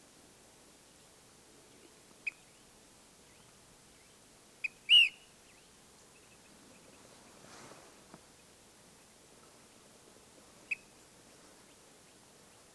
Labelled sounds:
Ash-throated Flycatcher (Myiarchus cinerascens)
- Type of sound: song